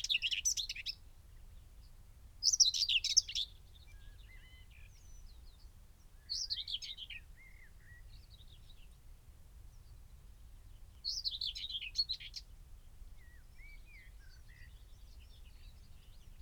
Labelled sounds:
Common Whitethroat (Curruca communis)
- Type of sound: song